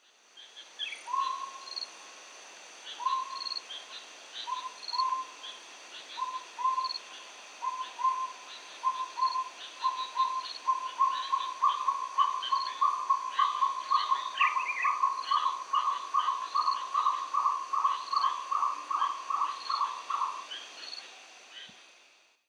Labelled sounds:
Asian Barred Owlet (Glaucidium cuculoides)
- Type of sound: song
- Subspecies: delacouri
- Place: Tad Kuangsi, Luang Prabang, Laos
- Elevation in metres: 550
- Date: 2023-09-14 16:45